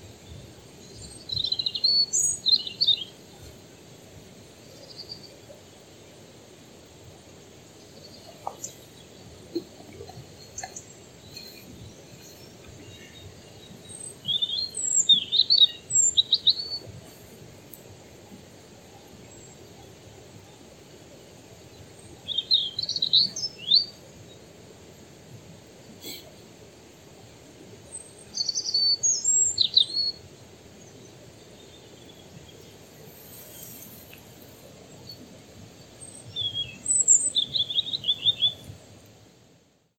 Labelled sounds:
European Robin (Erithacus rubecula)
- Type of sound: song